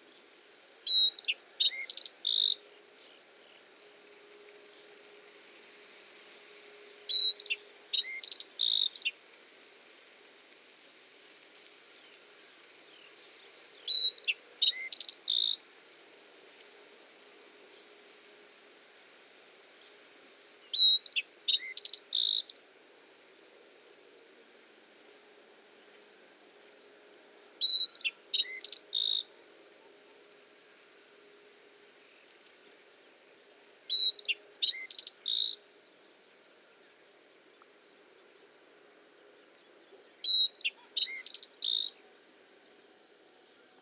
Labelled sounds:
Black-faced Bunting (Emberiza spodocephala)
- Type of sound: song